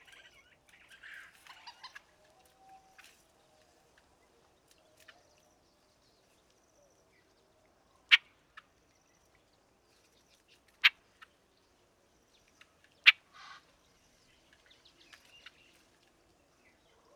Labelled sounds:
Lesser Swamp Warbler (Acrocephalus gracilirostris)